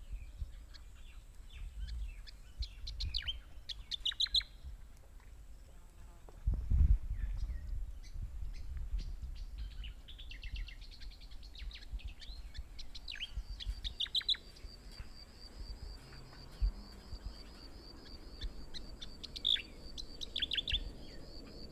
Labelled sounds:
Striated Grassbird (Megalurus palustris)
- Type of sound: song